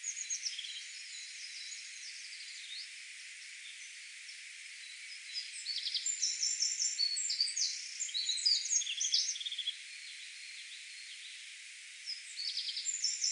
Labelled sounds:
Eurasian Wren (Troglodytes troglodytes)
- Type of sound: song